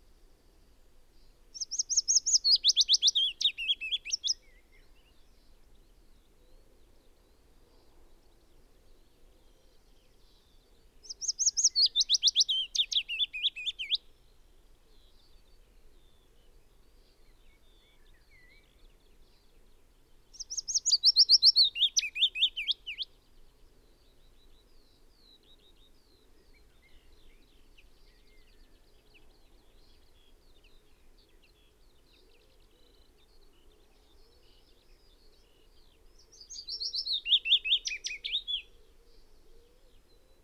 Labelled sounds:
Willow Warbler (Phylloscopus trochilus)
- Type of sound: song